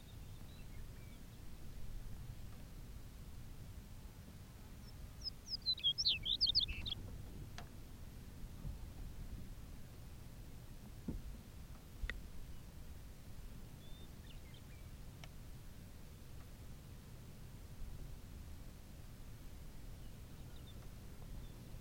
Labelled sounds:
Chestnut-collared Longspur (Calcarius ornatus)
- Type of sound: song